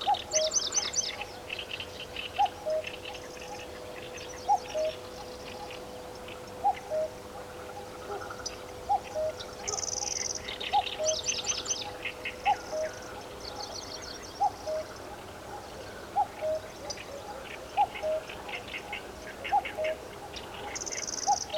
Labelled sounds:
Pallas's Grasshopper Warbler (Helopsaltes certhiola)
- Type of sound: song